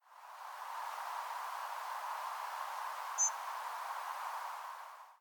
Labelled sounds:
European Robin (Erithacus rubecula)
- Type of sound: nocturnal flight call
- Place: Stockholm, Stockholm Municipality, Stockholms län, Sweden
- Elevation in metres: 40
- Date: 2020-09-04 23:30